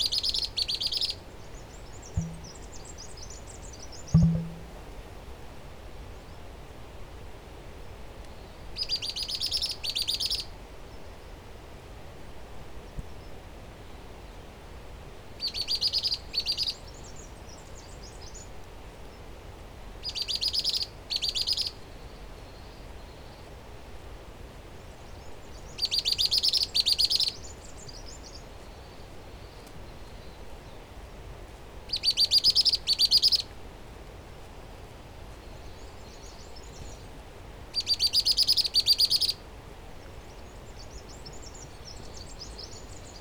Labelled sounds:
Puna Thistletail (Asthenes helleri)
- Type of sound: song